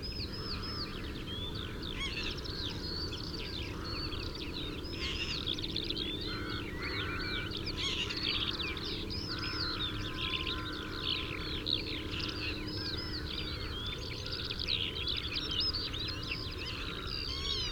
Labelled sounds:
Northern Lapwing (Vanellus vanellus)